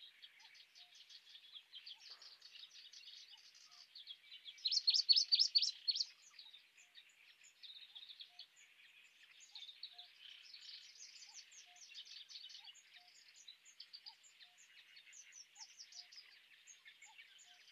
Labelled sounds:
Black-browed Reed Warbler (Acrocephalus bistrigiceps)
- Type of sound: song